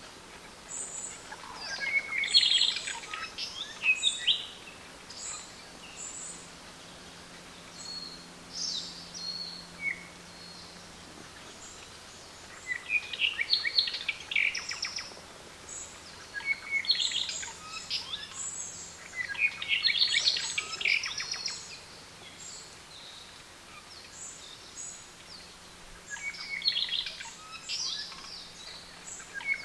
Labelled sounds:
Apapane (Himatione sanguinea)
- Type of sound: song